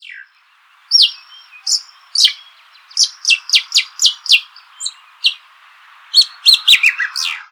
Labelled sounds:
White-browed Sparrow-Weaver (Plocepasser mahali)
- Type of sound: call
- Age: adult
- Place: City of Matlosana (near Klerksdorp), Southern DC, North West, South Africa
- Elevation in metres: 1300
- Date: 2019-11-18 04:30
- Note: Calling from edge of town